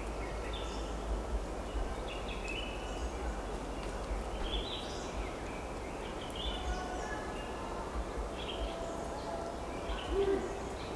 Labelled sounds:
Ural Owl (Strix uralensis)